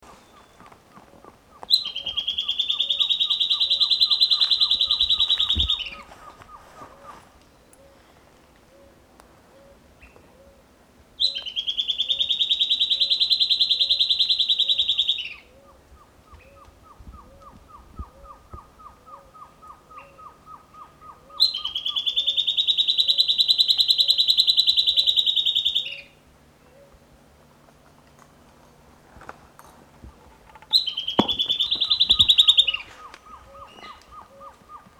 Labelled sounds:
Silvered Antbird (Sclateria naevia)
- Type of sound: song
- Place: Pousada Jardim da Amazônia, Brazil
- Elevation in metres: 300
- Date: 2018-07-04 07:00